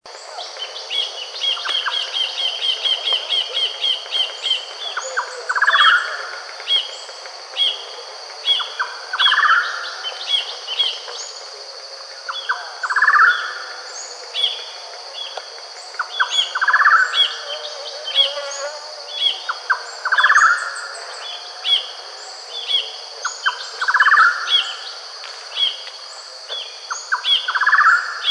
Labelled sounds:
Cinereous Bulbul (Hemixos cinereus)
- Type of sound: call
- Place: Upper Bakalalan to Bario Road, Bahagian Limbang, Sarawak, Malaysia
- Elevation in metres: 1650
- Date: 2015-06-29 16:30